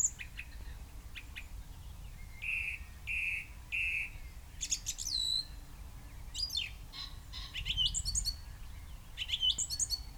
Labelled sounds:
Song Thrush (Turdus philomelos)
- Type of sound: song